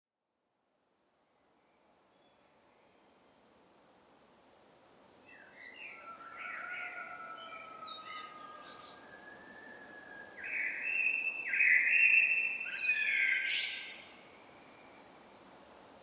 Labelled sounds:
Common Blackbird (Turdus merula)
- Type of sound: dawn song, song
- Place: Urbanização Mato Santo Espírito, Tavira, Faro, Portugal
- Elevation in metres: 30
- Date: 2021-03-18 04:51